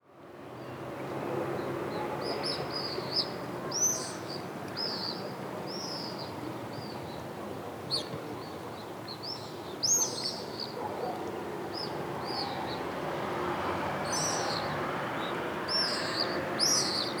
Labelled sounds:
Pallid Swift (Apus pallidus)
- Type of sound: flight call
- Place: Tavira (Porto de Pesca), Tavira, Faro, Portugal
- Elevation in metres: 0
- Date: 2022-06-18 20:16